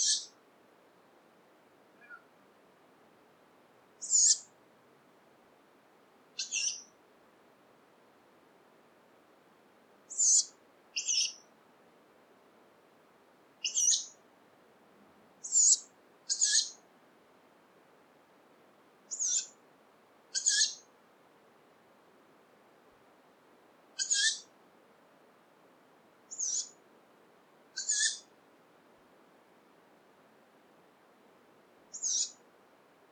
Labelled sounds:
Tawny Owl (Strix aluco)
- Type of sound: begging call